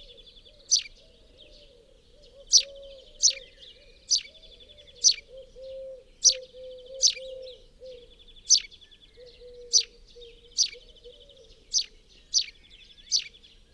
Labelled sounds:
Eurasian Tree Sparrow (Passer montanus)
- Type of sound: call